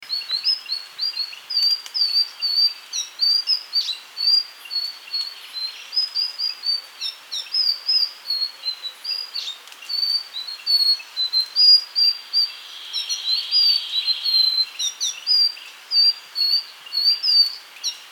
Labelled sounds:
Usambara Akalat (Sheppardia montana)
- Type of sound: song
- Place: Mazumbai Forest Reserve, Tanga, Tanzania
- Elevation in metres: 1700
- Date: 2017-10-24 12:34
- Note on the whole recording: Pair present